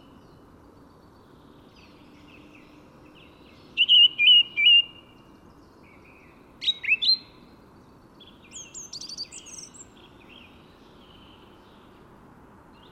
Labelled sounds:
Song Thrush (Turdus philomelos)
- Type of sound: song